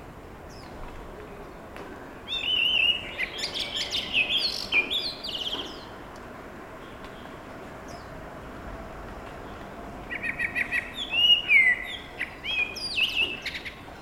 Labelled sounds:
Chinese Blackbird (Turdus mandarinus)
- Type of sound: song